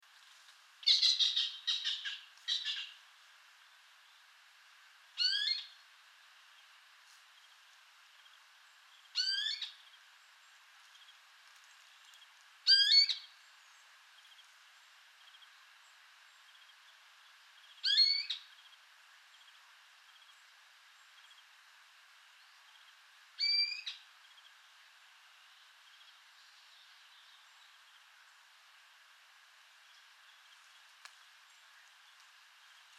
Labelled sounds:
Eared Quetzal (Euptilotis neoxenus)
- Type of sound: call
- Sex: male
- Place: Cave Creek Canyon, Middle Fork, Chiricahua Mountains, Cochise County, Arizona, United States
- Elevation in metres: 1600
- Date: 2020-06-09 07:12
- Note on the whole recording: more calls, no more song; becoming increasingly quiet; 3rd of three recordings (1st XC592595, 2nd XC592596)